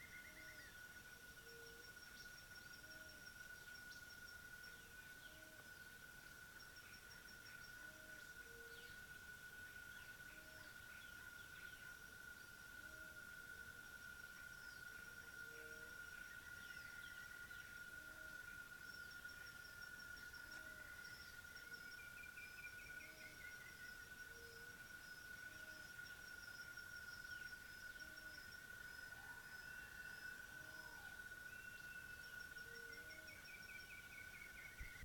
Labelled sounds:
Grey-headed Dove (Leptotila plumbeiceps)
- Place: Vereda Los Bohíos, Hacienda Tintiná, Cuenca río Tapias, Guadual y borde de cañada, Colombia
- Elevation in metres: 830
- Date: 2002-03-04